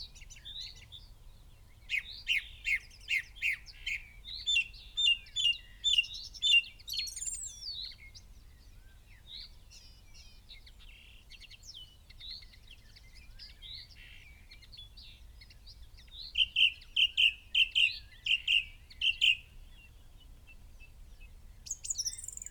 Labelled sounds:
Song Thrush (Turdus philomelos)
- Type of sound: song